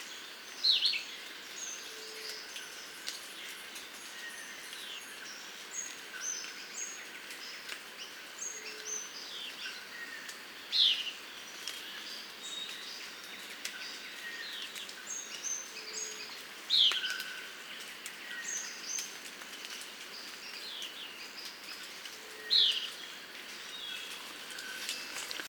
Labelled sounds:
Euler's Flycatcher (Lathrotriccus euleri)
- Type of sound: song